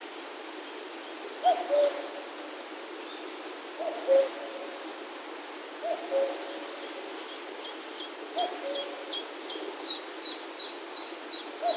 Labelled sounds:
Common Cuckoo (Cuculus canorus)
- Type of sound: song
- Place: East of awo-Senioren Haunstetten - near Augsburg, Germany
- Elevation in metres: 500
- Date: 2015-06-13 18:30